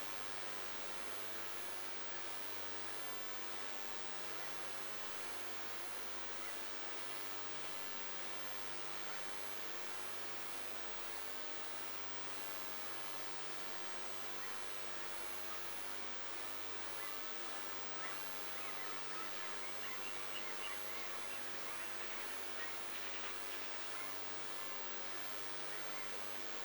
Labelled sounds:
Common Gull (Larus canus)
- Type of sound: nocturnal flight call
- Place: Hov, Uppsala, Uppsala län, Sweden
- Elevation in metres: 30
- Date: 2023-04-22 04:30